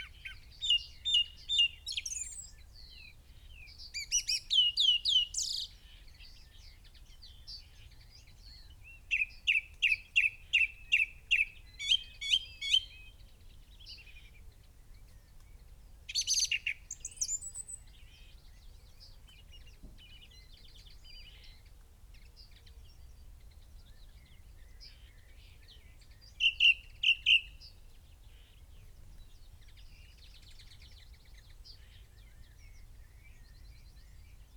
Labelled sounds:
Song Thrush (Turdus philomelos)
- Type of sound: song